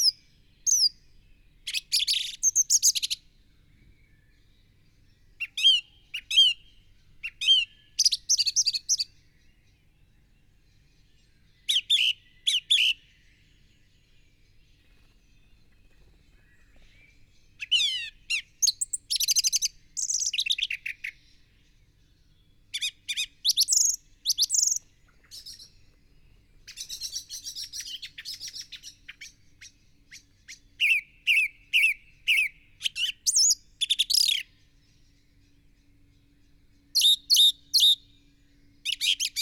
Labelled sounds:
Song Thrush (Turdus philomelos)
- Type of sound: song